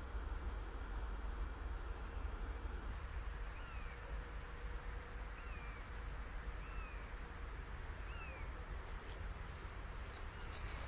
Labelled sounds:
Eurasian Jay (Garrulus glandarius)